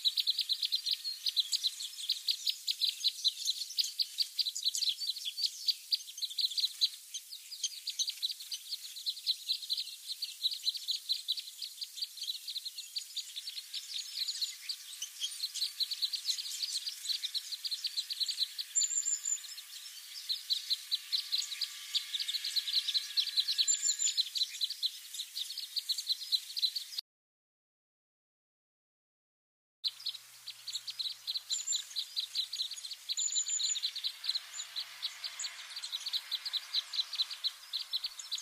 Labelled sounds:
Red Crossbill (Loxia curvirostra)